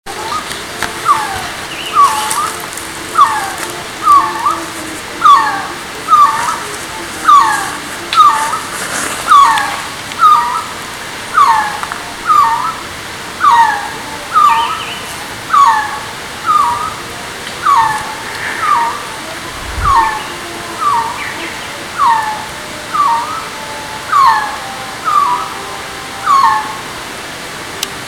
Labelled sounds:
Resplendent Quetzal (Pharomachrus mocinno)
- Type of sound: call, song
- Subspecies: mocinno
- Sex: male
- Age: juvenile
- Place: Parque Regional Municipal (Astillero De San Marcos), San Marcos, Guatemala
- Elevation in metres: 2700
- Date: 2017-03-18 11:30